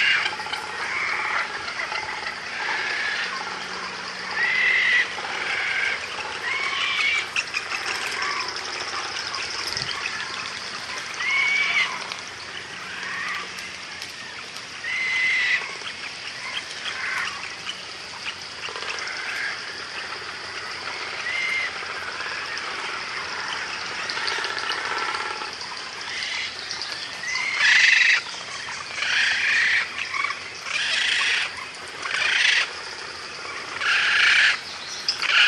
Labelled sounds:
Magnificent Frigatebird (Fregata magnificens)